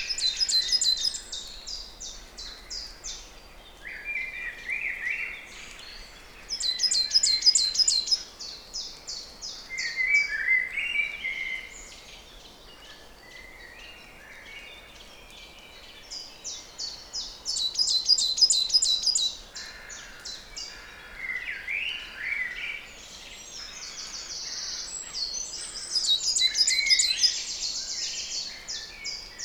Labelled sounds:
Coal Tit (Periparus ater)
- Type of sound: song